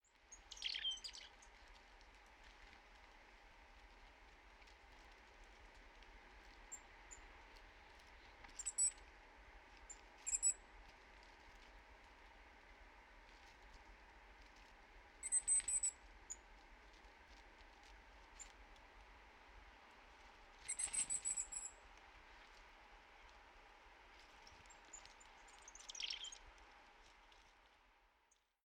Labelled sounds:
Grey-headed Chickadee (Poecile cinctus)
- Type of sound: song, subsong
- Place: Styggrubba, Vilhelmina Municipality, Västerbottens län, Sweden
- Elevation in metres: 550
- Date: 2022-09-20 16:00